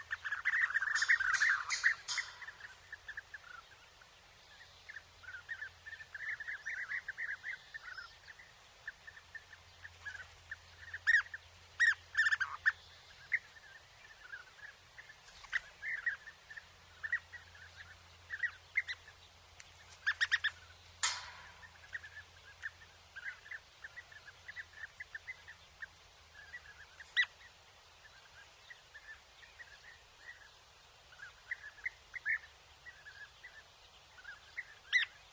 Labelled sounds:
European Bee-eater (Merops apiaster)